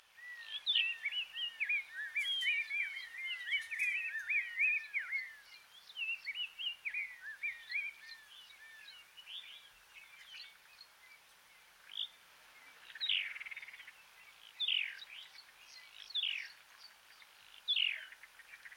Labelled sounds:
Black-crowned Tchagra (Tchagra senegalus)
- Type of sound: call, song
- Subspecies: senegalus
- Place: Toubab Dialaw, Thiès, Senegal
- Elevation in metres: 15
- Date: 2016-04-14 08:00
- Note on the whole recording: At least two birds singing with different variations and calls